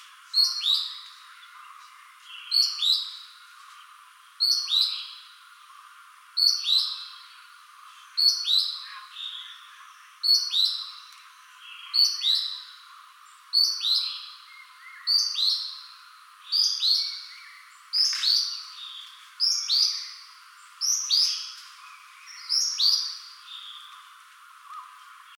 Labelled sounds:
Hodgson's Hawk-Cuckoo (Hierococcyx nisicolor)
- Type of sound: song